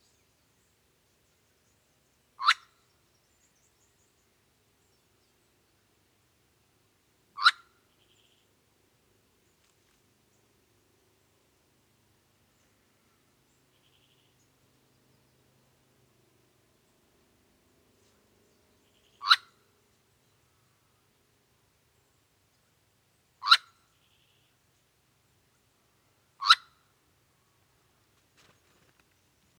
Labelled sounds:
Little Wattlebird (Anthochaera chrysoptera)
- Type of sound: call